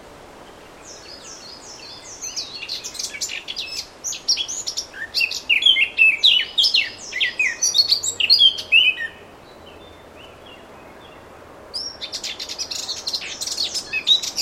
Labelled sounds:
Eurasian Blackcap (Sylvia atricapilla)
- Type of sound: song